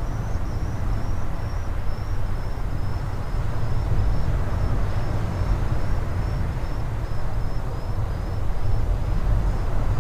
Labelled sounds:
White-rumped Swift (Apus caffer)